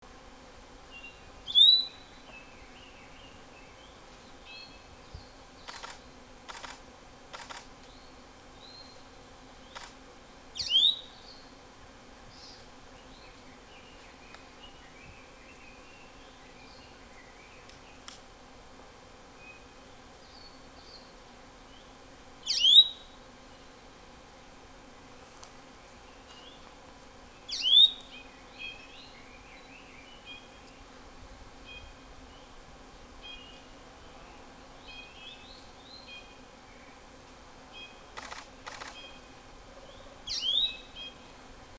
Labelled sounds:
Hawaii Amakihi (Chlorodrepanis virens)
- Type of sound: call
- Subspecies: virens
- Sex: male
- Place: Hakalau NWR, E slope Mauna Kea, Hawai'i (Big Island), HA, United States
- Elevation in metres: 1900
- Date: 2010-06-16 13:00